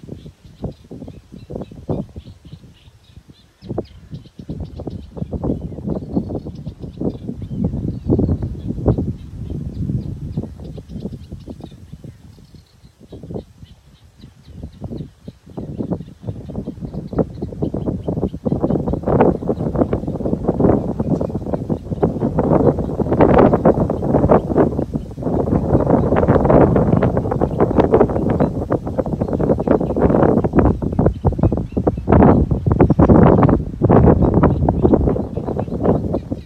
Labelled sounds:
Eurasian Reed Warbler (Acrocephalus scirpaceus)
- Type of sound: song